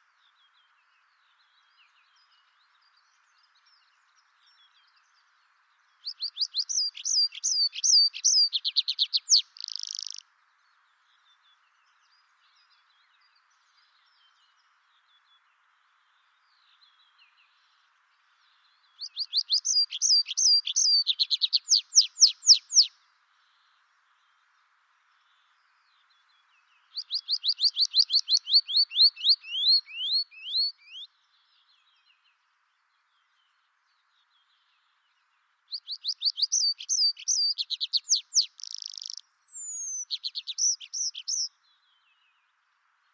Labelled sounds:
Tree Pipit (Anthus trivialis)
- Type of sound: song